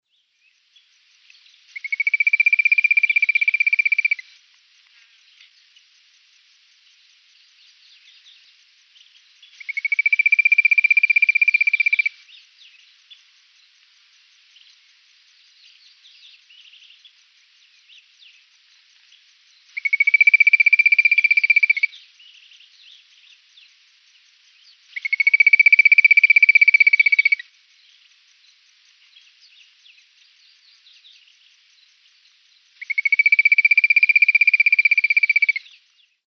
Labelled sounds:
Olive-crowned Crescentchest (Melanopareia maximiliani)
- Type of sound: song
- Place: 10 km west of Santa María, Punilla, Cordoba, Argentina
- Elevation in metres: 10
- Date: 1984-11-25 10:00
- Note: One of about 4 individuals singing in the slopes of a valley